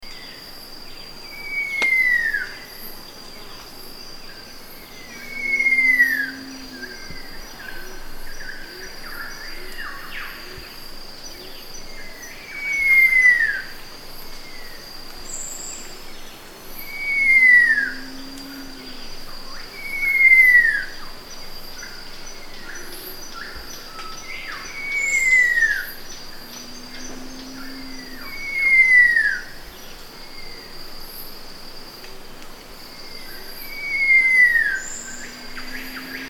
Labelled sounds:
Chestnut-bellied Monarch (Monarcha castaneiventris)
- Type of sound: song
- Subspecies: castaneiventris
- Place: Mt Austen, Guadalcanal, Solomon Islands
- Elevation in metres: 320
- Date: 2015-09-20 06:24